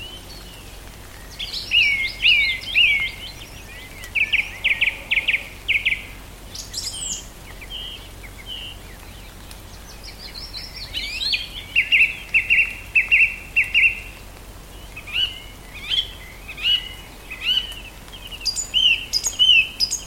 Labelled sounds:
Song Thrush (Turdus philomelos)
- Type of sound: song